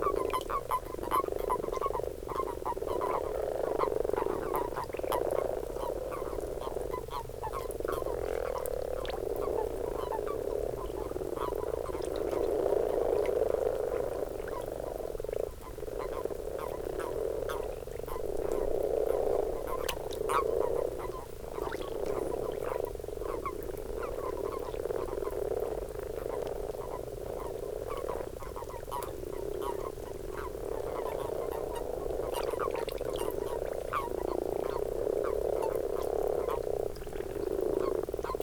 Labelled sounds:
Common Frog (Rana temporaria)
- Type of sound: advertisement call